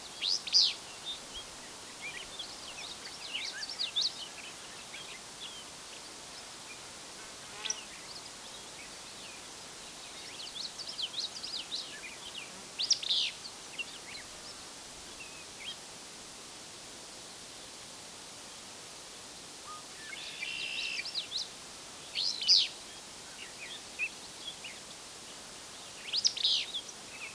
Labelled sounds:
Willow Flycatcher (Empidonax traillii)